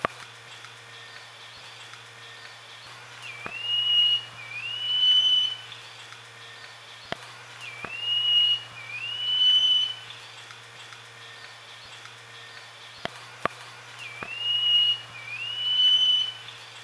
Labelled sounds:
Crossley's Vanga (Mystacornis crossleyi)
- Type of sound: song
- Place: Toamasina Province; Andasibe-Mantadia National Park, Mantadia, Madagascar
- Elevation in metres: 950
- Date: 2018-05-12 06:00
- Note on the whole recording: Poor views of single individual calling on rainy early evening, about 15 meters distant in woods